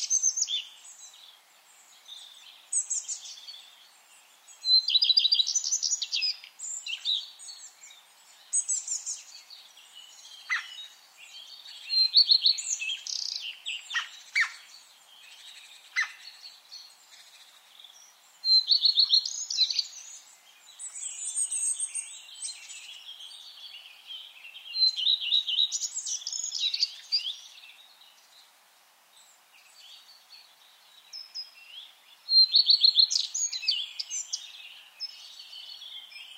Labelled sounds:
Common Redstart (Phoenicurus phoenicurus)
- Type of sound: song